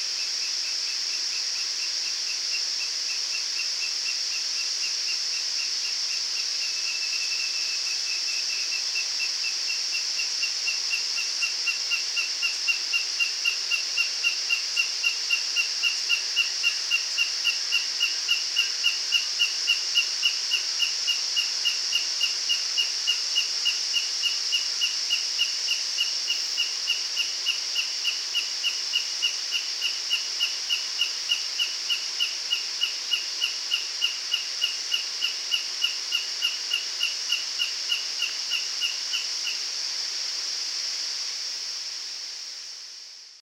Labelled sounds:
Narino Tapaculo (Scytalopus vicinior)
- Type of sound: song